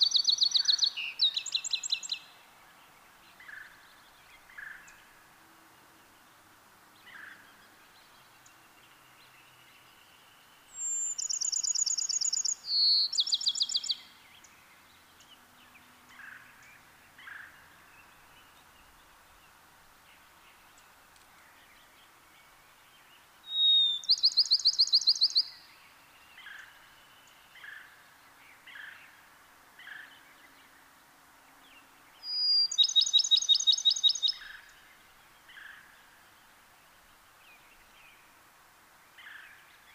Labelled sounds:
Bachman's Sparrow (Peucaea aestivalis)
- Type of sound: song